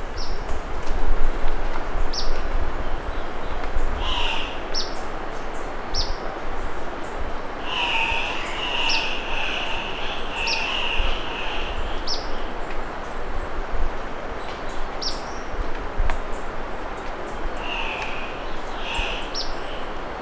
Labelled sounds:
Andean Cock-of-the-rock (Rupicola peruvianus)
- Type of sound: call